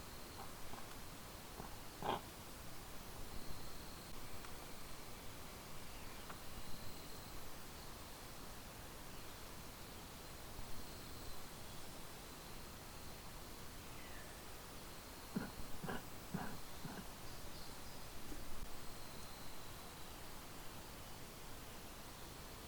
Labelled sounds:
Western Parotia (Parotia sefilata)
- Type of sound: song